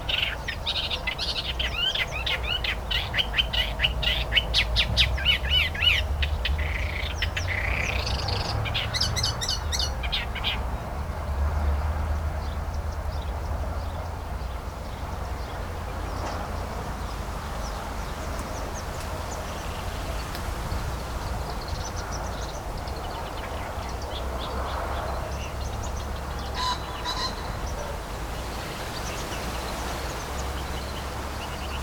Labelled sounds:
Thick-billed Warbler (Arundinax aedon)
- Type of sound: song